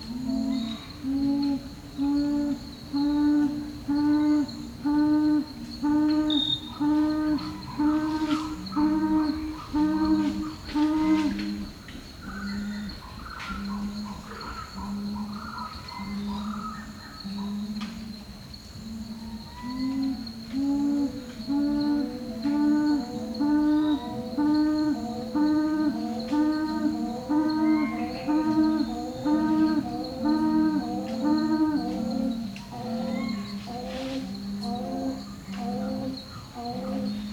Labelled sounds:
Papuan Frogmouth (Podargus papuensis)
- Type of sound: song